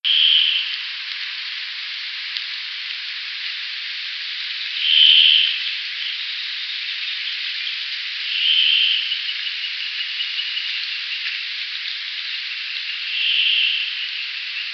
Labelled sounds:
Brambling (Fringilla montifringilla)
- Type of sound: call
- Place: Baikal Ringing Station, Tankhoy, Irkutsk, Russian Federation
- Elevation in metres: 440
- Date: 2018-06-09 14:05